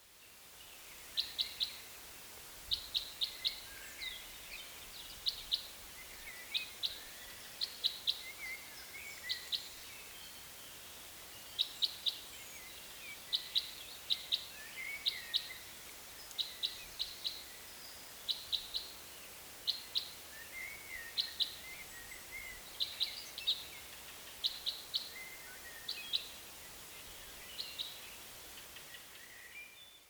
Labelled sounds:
Red Crossbill (Loxia curvirostra)
- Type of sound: call, song
- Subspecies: curvirostra
- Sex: male
- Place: Haut-Jura, Gex, Ain, France
- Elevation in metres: 1450
- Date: 2014-05-23 11:00
- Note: Mostly calling, also short song phrase at 0:23. Same bird as XC180154